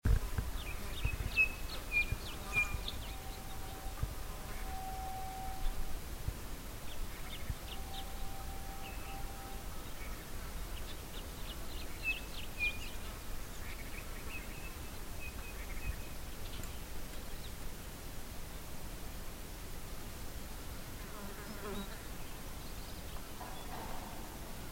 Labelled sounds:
Chinspot Batis (Batis molitor)
- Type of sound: call
- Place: Cradock, Stormberg District, Eastern Cape, South Africa
- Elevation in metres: 1000
- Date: 2016-02-07 08:30